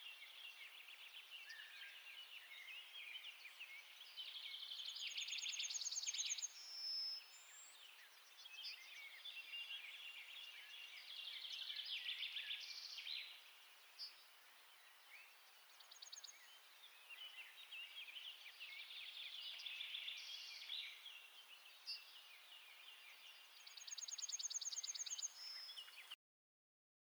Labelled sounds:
Yellowhammer (Emberiza citrinella)
- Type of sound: song